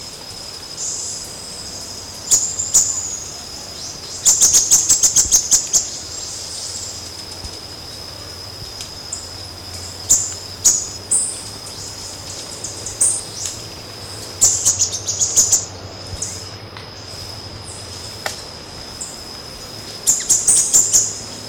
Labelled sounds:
Golden-crowned Warbler (Basileuterus culicivorus)
- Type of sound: call
- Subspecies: olivascens
- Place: Caripe area, Monagas, Venezuela
- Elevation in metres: 900
- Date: 1994-08-28 10:00
- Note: ID certainty 100%. (Archiv. tape 12 side A track 6 seq. A)